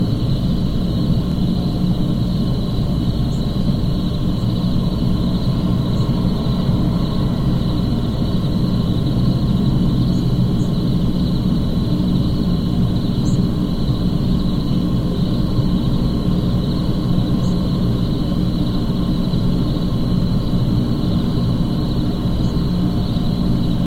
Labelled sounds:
Indigo Bunting (Passerina cyanea)
- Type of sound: flight call, nocturnal flight call
- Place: Dover, Kent County, Delaware, United States
- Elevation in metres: 10
- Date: 2016-09-26 05:30